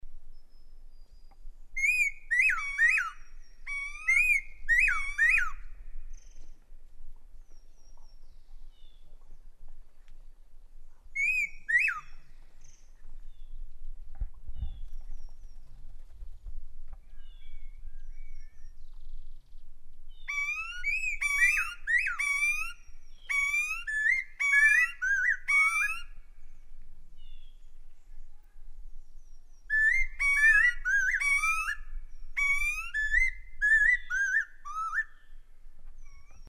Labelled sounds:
Spotted Laughingthrush (Ianthocincla ocellata)
- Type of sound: duet, song
- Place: Mandala Pass, Arunachal Pradesh, India
- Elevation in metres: 2500
- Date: 2011-04-15 10:30